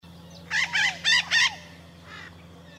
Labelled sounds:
Red-shouldered Macaw (Diopsittaca nobilis)
- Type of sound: call
- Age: adult
- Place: Patrocínio, Minas Gerais State, Brazil
- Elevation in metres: 950
- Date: 2021-06-07 08:00